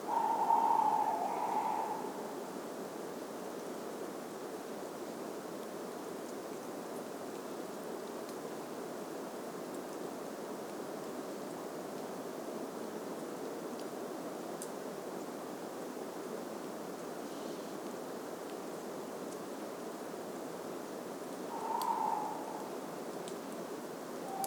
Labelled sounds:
Tawny Owl (Strix aluco)
- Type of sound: song